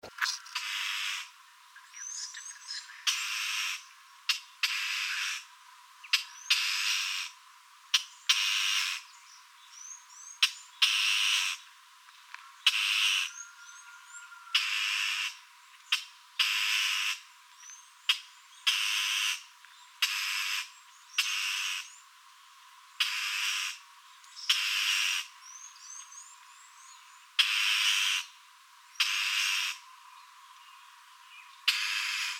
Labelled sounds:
Tropical Boubou (Laniarius major)
- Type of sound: call
- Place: Goromonzi, Mashonaland East Province, Zimbabwe
- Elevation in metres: 1300
- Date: 2018-06-03 09:00